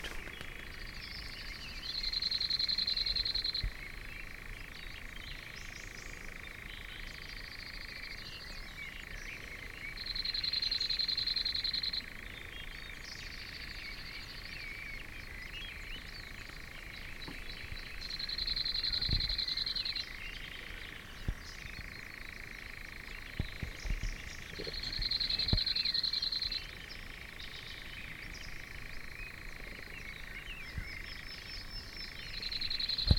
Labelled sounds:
European Nightjar (Caprimulgus europaeus)
- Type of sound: song
- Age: adult
- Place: mas de ville vieille/ Sorbs, France
- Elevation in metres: 694
- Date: 2023-06-17 22:00